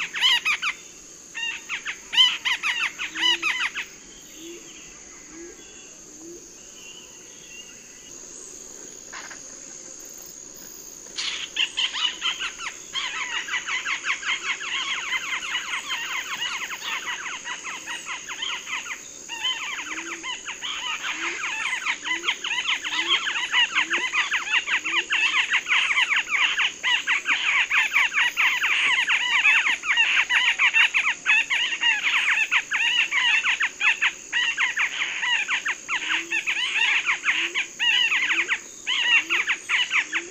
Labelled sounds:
Biak Paradise Kingfisher (Tanysiptera riedelii)
- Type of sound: call